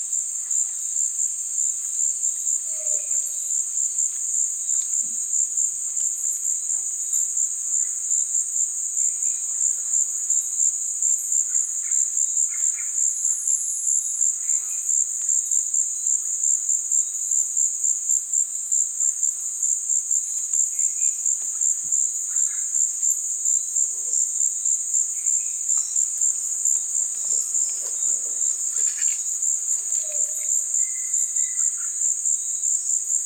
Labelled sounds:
Zigzag Heron (Zebrilus undulatus)
- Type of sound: song
- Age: adult
- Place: Sacha Lodge, Sucumbios, Ecuador
- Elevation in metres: 240
- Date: 2022-02-03 07:30